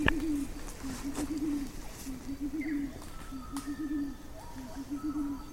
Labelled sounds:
Zoe's Imperial Pigeon (Ducula zoeae)
- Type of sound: song
- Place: Varirata NP picnic site, Kairuku-Hiri, Central Province, Papua New Guinea
- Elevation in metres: 750
- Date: 2014-09-17 09:00